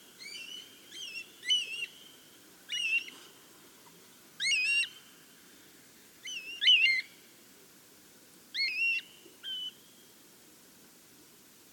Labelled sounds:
Grey Plover (Pluvialis squatarola)
- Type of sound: nocturnal flight call
- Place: Courtils, Manche, Normandy, France
- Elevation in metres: 0
- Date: 2021-02-22 07:30